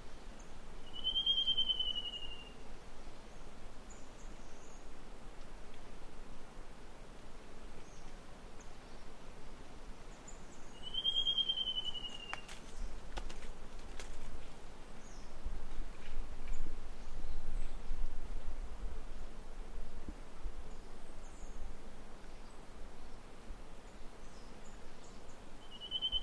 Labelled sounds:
Slaty-crowned Antpitta (Grallaricula nana)
- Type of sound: song